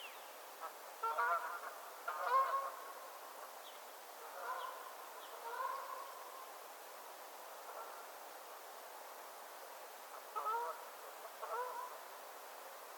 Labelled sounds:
Canada Goose (Branta canadensis)
- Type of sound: nocturnal flight call
- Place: Bremerhaven, Bremen, Germany
- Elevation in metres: 10
- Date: 2020-04-11 21:30